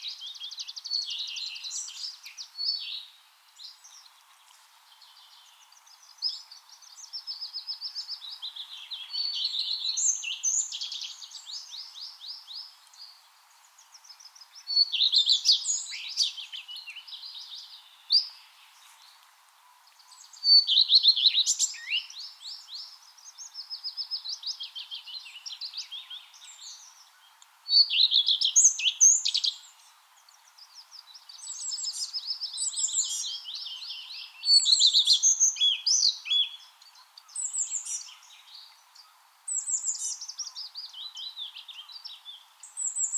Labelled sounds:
Common Redstart (Phoenicurus phoenicurus)